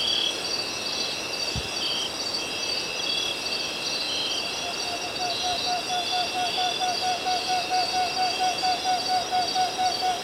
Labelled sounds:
Rufescent Screech Owl (Megascops ingens)
- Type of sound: song